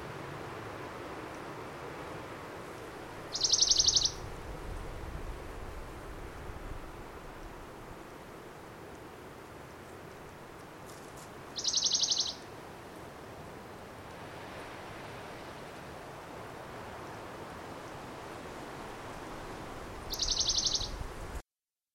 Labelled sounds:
Western Bonelli's Warbler (Phylloscopus bonelli)
- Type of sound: song